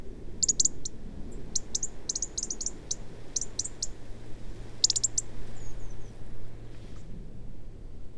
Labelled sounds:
European Robin (Erithacus rubecula)
- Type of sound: call
- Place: Ryedale District (near Helperthorpe), North Yorkshire, England, United Kingdom
- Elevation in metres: 80
- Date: 2016-10-23 09:22
- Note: Robin call ... not filtered ... parabolic ... background noise